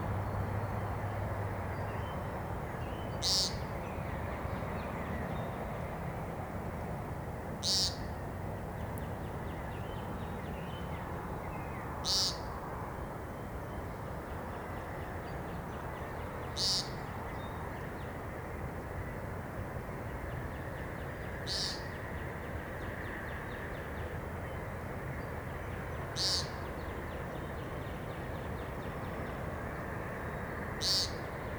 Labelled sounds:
American Woodcock (Scolopax minor)
- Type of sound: call